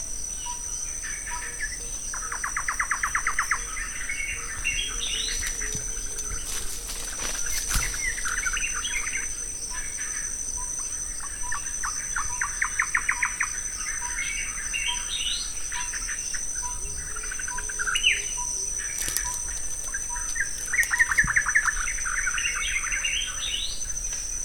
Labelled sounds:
Western Nicator (Nicator chloris)
- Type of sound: song